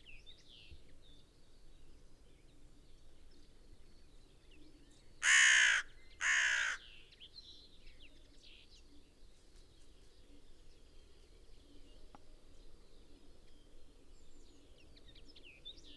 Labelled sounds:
Carrion Crow (Corvus corone)